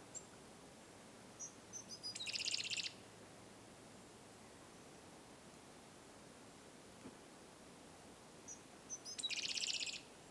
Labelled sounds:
Willow Tit (Poecile montanus)